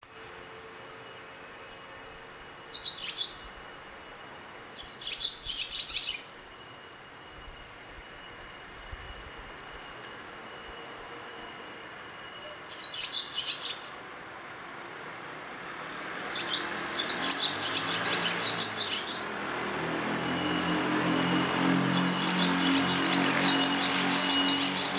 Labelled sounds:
Barn Swallow (Hirundo rustica)
- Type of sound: dawn song
- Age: adult
- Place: Taiwan (near New Taipei), New Taipei City, Taiwan
- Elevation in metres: 10
- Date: 2009-04-13 03:32